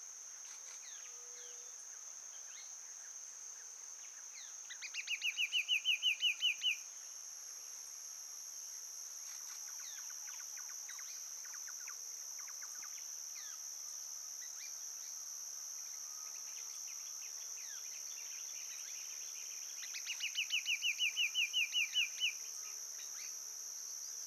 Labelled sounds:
Green-backed Becard (Pachyramphus viridis)